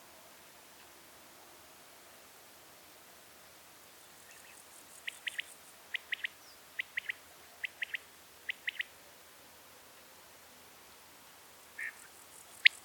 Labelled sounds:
Common Quail (Coturnix coturnix)
- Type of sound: song